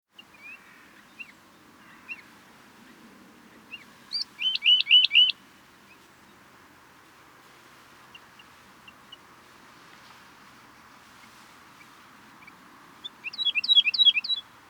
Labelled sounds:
Woodlark (Lullula arborea)
- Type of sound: call
- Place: Mårbylund grustag, Bjurum, Västergötland, Sweden
- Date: 2009-03-21